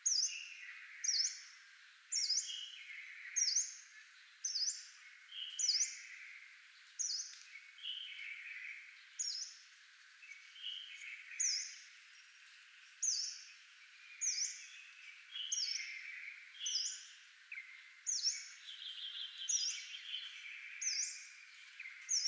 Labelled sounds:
Yellow-browed Warbler (Phylloscopus inornatus)
- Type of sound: call